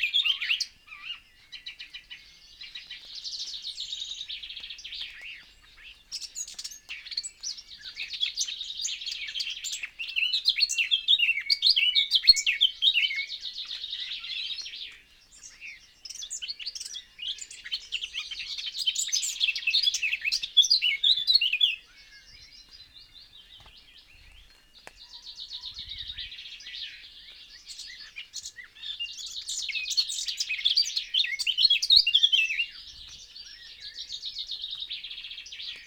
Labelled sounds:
Eurasian Blackcap (Sylvia atricapilla)
- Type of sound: song